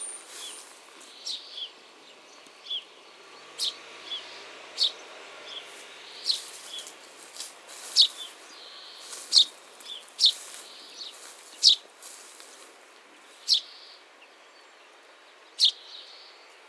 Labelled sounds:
Eurasian Tree Sparrow (Passer montanus)